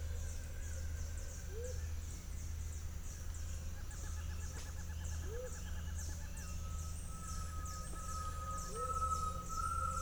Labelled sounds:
Great Tinamou (Tinamus major)
- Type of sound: song